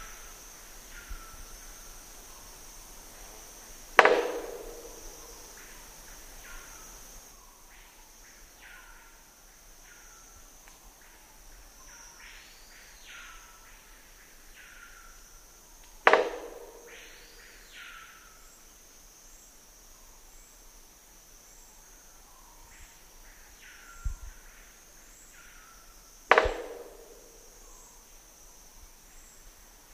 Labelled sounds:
Red-necked Woodpecker (Campephilus rubricollis)
- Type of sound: drumming